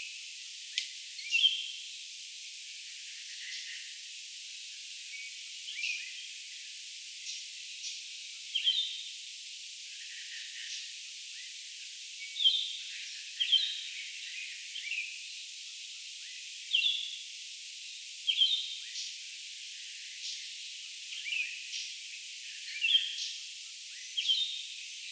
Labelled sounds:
Slender-billed Starling (Onychognathus tenuirostris)
- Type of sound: call